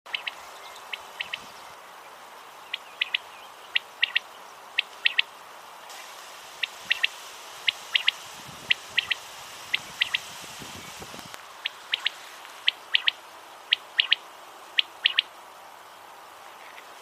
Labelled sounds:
Common Quail (Coturnix coturnix)
- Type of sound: song
- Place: zuiddorpe, Netherlands
- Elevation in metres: 3
- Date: 2011-06-27 08:30